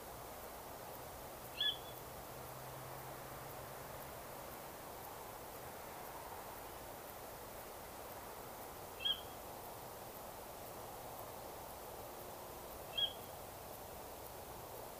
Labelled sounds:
Tawny Owl (Strix aluco)
- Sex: female
- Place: Great Britain (near Hampton in Arden), West Midlands, England, United Kingdom
- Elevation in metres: 90
- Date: 2021-03-08 03:30
- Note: This is part of a longer sequence of about one minute